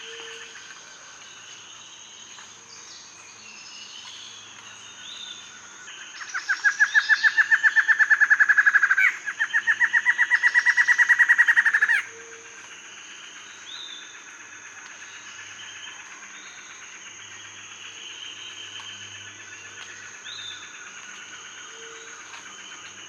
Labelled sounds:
Barred Antshrike (Thamnophilus doliatus)
- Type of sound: song